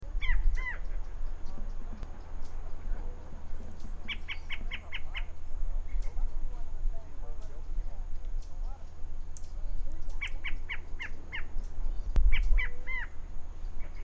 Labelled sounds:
Black-hooded Antshrike (Thamnophilus bridgesi)
- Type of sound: call
- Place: Charco Azul, Puerto Armuelles, Chiriquí, Panama
- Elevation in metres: 100
- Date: 2011-03-05 7:30
- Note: Cuts to remove human and wind bg noise